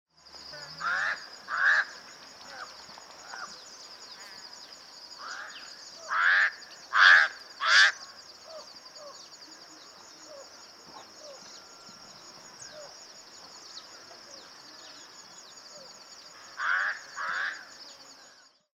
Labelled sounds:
Pied Crow (Corvus albus)
- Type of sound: call
- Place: Portuguese bridge, Debre Libanos, Ethiopia
- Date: 2015-11-30 14:00